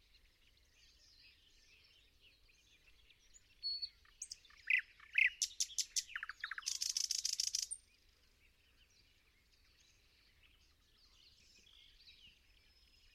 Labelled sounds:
Thrush Nightingale (Luscinia luscinia)
- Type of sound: song